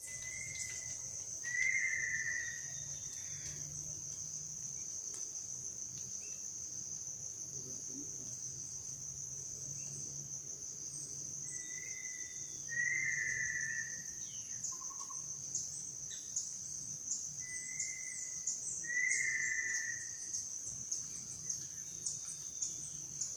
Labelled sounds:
Little Tinamou (Crypturellus soui)
- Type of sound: song
- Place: Parque Zoobotânico da Universidade Federal do Acre, Brazil
- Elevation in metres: 160
- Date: 2017-05-28 09:30